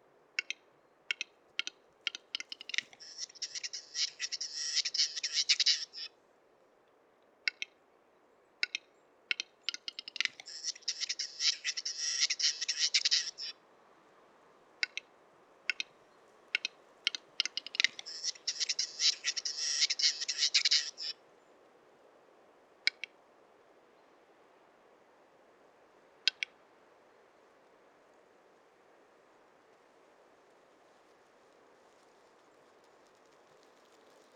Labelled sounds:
Western Capercaillie (Tetrao urogallus)